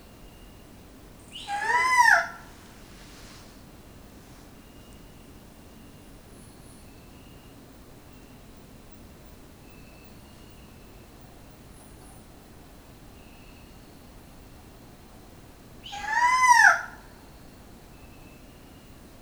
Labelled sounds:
Black-banded Owl (Strix huhula)
- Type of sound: call
- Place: Cabañas San Isidro, Cosanga, Quijos, Napo, Ecuador
- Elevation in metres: 2100
- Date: 2023-02-20 22:06
- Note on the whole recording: Not modified. At San Isidro Lodge, from the restaurant verandah. The background "Huu" call may be a Rufous-banded Owl or another "San Isidro" Black-banded Owl?